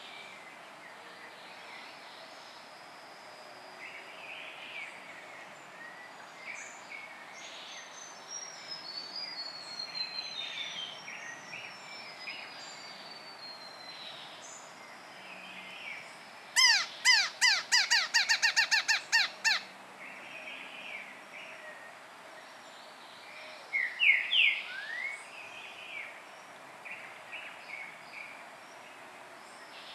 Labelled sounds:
Grey-hooded Flycatcher (Mionectes rufiventris)
- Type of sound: song